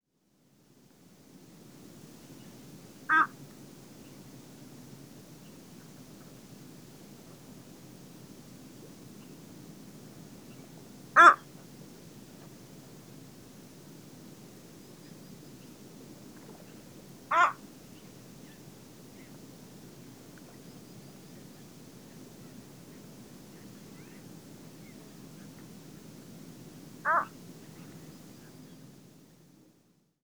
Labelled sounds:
Little Egret (Egretta garzetta)
- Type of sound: flight call
- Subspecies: garzetta
- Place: Jiuduansha Wetland National Nature Reserve, Shanghai, China
- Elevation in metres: 0
- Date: 2023-09-08 06:34